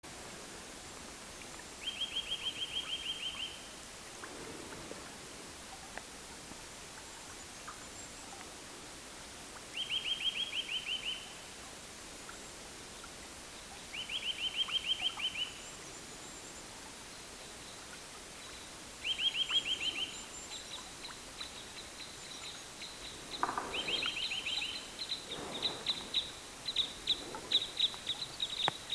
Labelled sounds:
Eurasian Nuthatch (Sitta europaea)
- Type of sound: call, song
- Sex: male
- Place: Volzhsky District, Mari El Republic, Russian Federation
- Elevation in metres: 80
- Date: 2015-04-05 12:30